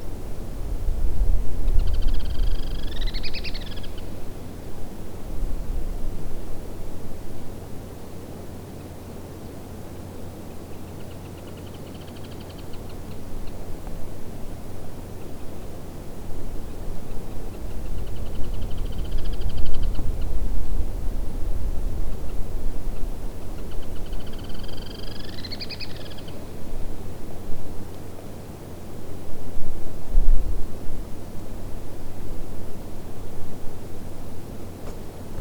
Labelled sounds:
Royal Cinclodes (Cinclodes aricomae)
- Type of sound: song